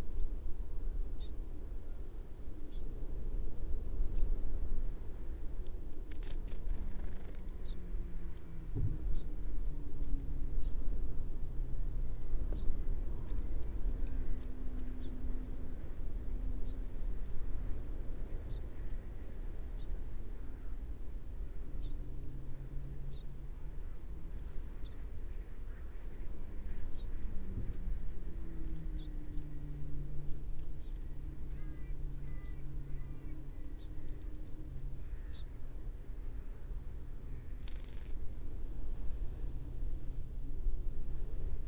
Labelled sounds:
Dunnock (Prunella modularis)
- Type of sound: call